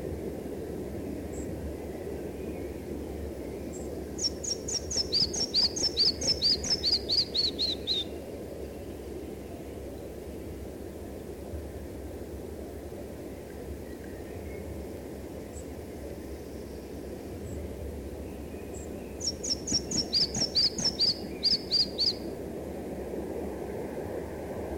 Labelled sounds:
Red-breasted Flycatcher (Ficedula parva)
- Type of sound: song